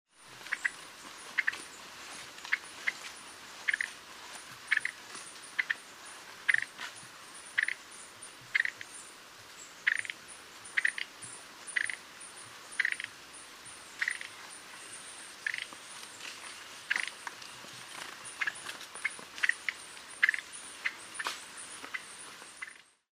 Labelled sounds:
Grey-breasted Wood Wren (Henicorhina leucophrys)
- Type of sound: call
- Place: San Antonio area, Perija, Cesar, Colombia
- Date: 2021-11-09 16:30